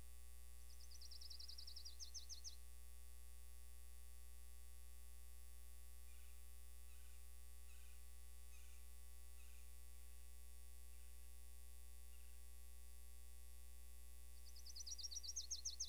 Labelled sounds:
Lucy's Warbler (Leiothlypis luciae)
- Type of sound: song
- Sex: male
- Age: adult
- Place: Saguaro National Park West, United States
- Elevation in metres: 950
- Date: 1994-04-29 08:30
- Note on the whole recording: 2 Sennheiser directional mics & base roll-off